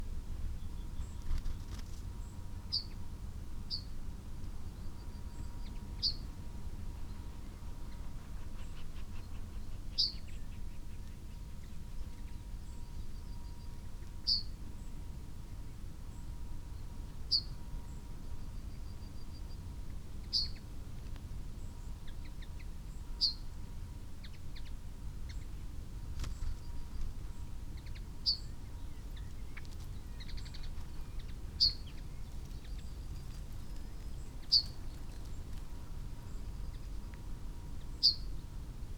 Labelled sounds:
Yellowhammer (Emberiza citrinella)
- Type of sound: call
- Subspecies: citrinella
- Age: adult
- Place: Ryedale District (near Helperthorpe), North Yorkshire, England, United Kingdom
- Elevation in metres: 80
- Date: 2022-07-15 05:05
- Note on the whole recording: Yellowhammer call ... xlr SASS on ground to Zoom H5 ... unattended time edited extended recording ... background noise ... recorded close to chiffchaff nest